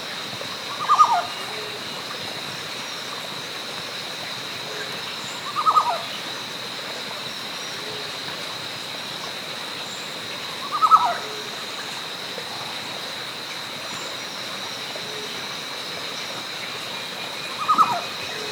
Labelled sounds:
Grey-collared Oriole (Oriolus forsteni)
- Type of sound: call